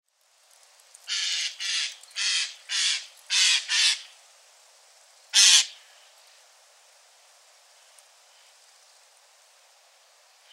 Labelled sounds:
Eurasian Jay (Garrulus glandarius)
- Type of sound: call
- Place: Lümanda vald, Saaremaa, Estonia
- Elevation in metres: 0
- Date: 2017-07-08 12:56
- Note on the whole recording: Recorded from webcam Beaver, Lümanda vald, Saaremaa, Estonia